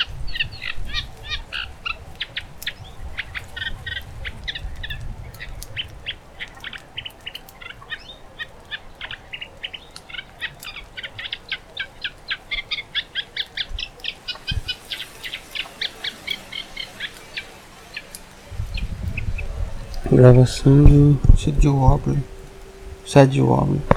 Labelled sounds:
Eurasian Reed Warbler (Acrocephalus scirpaceus)
- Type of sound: song